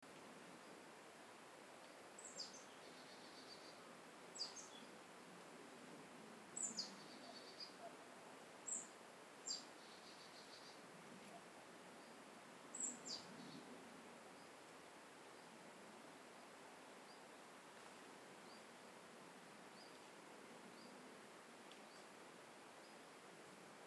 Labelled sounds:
Marsh Tit (Poecile palustris)
- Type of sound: call
- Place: Bobingen / Schwettinger -in Bayern, Germany
- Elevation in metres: 516
- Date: 2019-09-02 08:30